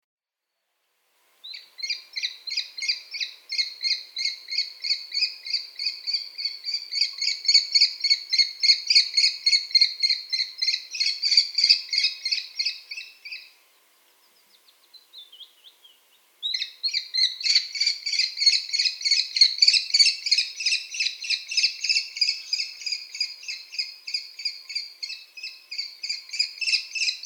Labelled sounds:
Common Kestrel (Falco tinnunculus)
- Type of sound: alarm call, call
- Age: juvenile
- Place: Folldal, Hedmark, Norway
- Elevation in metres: 900
- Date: 2013-07-19 06:30